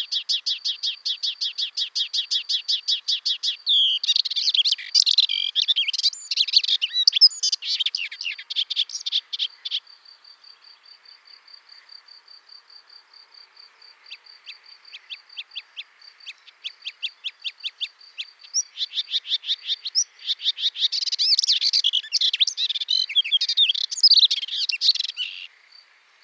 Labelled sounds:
Melodious Warbler (Hippolais polyglotta)
- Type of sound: song